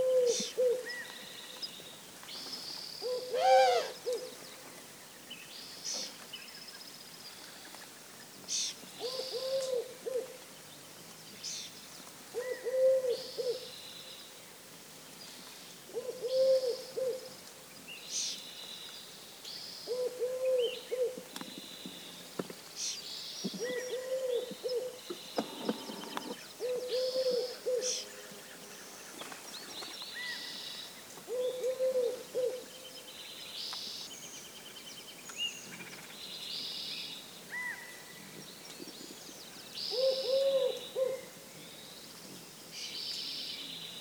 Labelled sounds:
Eurasian Collared Dove (Streptopelia decaocto)
- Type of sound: call